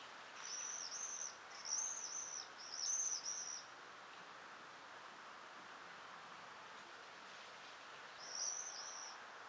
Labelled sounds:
Common Swift (Apus apus)
- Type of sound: flight call
- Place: Bodegraven, Bodegraven-Reeuwijk, Zuid-Holland, Netherlands
- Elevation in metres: 0
- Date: 2020-05-30 7:41